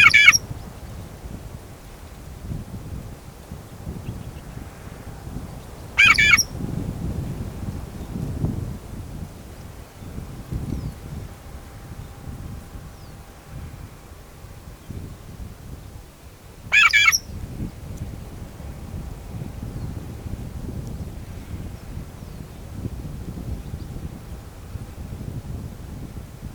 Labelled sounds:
Chinese Grey Shrike (Lanius sphenocercus)
- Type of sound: call